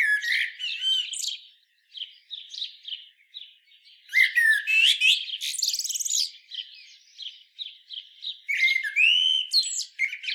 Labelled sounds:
Common Blackbird (Turdus merula)
- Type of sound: song